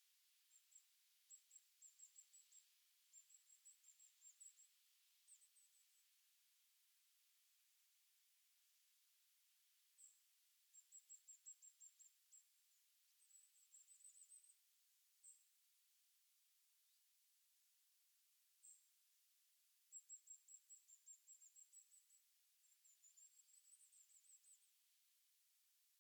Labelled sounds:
Common Firecrest (Regulus ignicapilla)